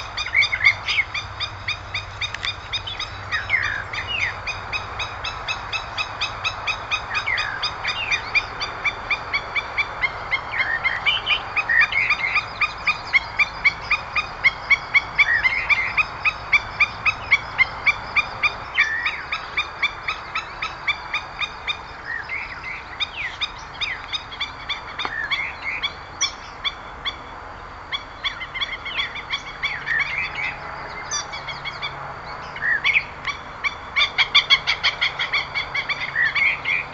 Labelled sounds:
Black-necked Stilt (Himantopus mexicanus)